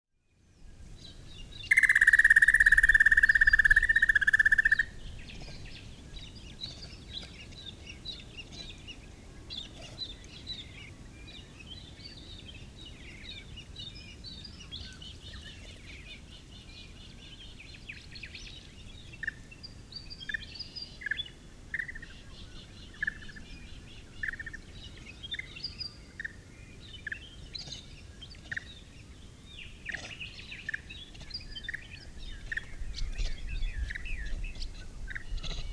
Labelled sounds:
Singing Honeyeater (Gavicalis virescens)
- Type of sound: song
- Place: Paroo Darling National Park, New South Wales, Australia
- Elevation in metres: 120
- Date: 2021-10-02 07:00
- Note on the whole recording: Long bubbly trill followed by typical stuttered churring phrases